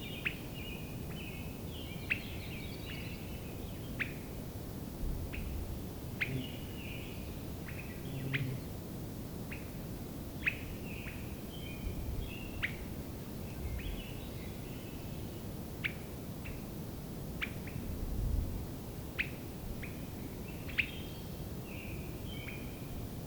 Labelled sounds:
Swainson's Thrush (Catharus ustulatus)
- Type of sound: flight call